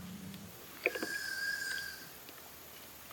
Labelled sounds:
Yellow-throated Woodpecker (Piculus flavigula)
- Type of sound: call
- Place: Condomínio Tucunaré, Sinop-Mato Grosso, Brazil
- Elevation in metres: 320
- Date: 2022-09-17 16:28
- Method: in the hand